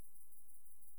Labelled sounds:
Speckled Bush-cricket (Leptophyes punctatissima)
- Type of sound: calling song
- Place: Vaals, Vijlen, Groenenweg, Netherlands
- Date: 2017-09-01 22:00